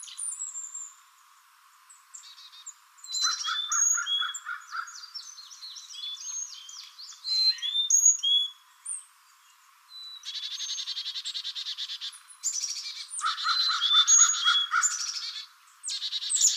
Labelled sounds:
Carolina Chickadee (Poecile carolinensis)